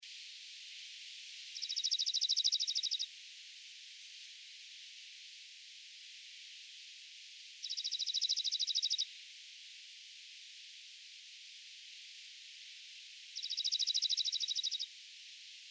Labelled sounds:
Dark-eyed Junco (Junco hyemalis)
- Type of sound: song
- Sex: male
- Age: adult
- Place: Lamoille Canyon, Ruby Mountains, Nevada, United States
- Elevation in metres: 2800
- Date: 2018-06-11 08:27
- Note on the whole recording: Gray-headed x Pink-sided: back is bright rusty, and sides are pink, though not as widely so as on a pure bird; generally like a Gray-headed, but the sides are mostly toward Pink-sided; loud stream, wind